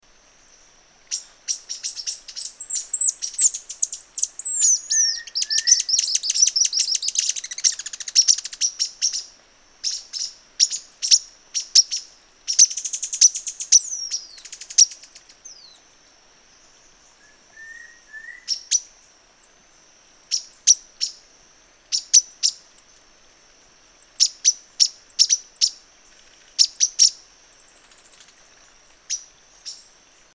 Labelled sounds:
Pacific Tuftedcheek (Pseudocolaptes johnsoni)
- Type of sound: call, song
- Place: RNA Las Tangaras, Choco, Colombia
- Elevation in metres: 1800
- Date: 2011-02-26 11:20
- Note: response to playback from a group of three birds, two adults and an older juvenile